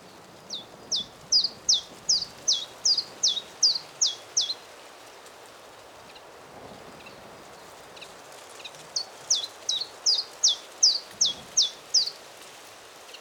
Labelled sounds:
Common Chiffchaff (Phylloscopus collybita)
- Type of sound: song